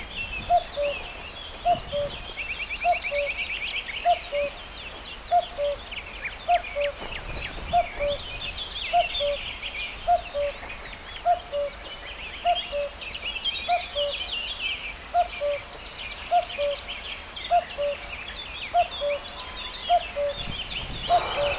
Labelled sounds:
Common Cuckoo (Cuculus canorus)
- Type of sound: song
- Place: Donja Dubrava, Općina Donja Dubrava, Međimurje County, Croatia
- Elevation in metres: 130
- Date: 2022-04-29 10:30